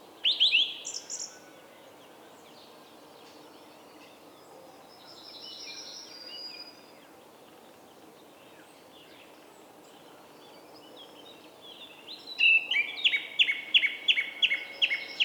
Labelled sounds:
Song Thrush (Turdus philomelos)
- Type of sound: song